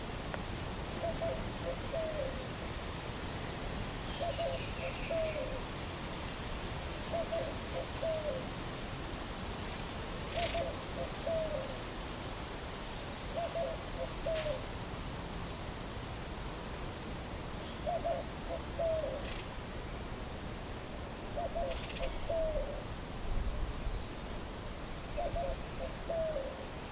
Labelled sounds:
White-winged Dove (Zenaida asiatica)
- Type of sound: song
- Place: Villa Serena, Ticuantepe, Managua, Nicaragua
- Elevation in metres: 260
- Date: 2016-04-03 13:00